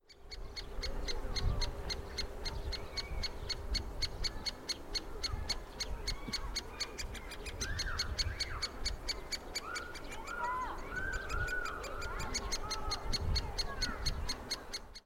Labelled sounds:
Great Spotted Woodpecker (Dendrocopos major)
- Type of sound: begging call
- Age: juvenile
- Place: Ulaanbaatar, Khan-Uul, Ulaanbaatar, Mongolia
- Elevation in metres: 1500
- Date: 2019-07-06 14:00
- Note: Large chick in nesting hole near top of spruce on edge of forest. Calling incessantly with adult foraging nearby